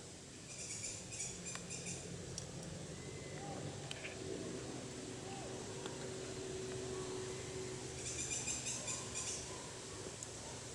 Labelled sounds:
Red-crowned Ant Tanager (Habia rubica)
- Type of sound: alarm call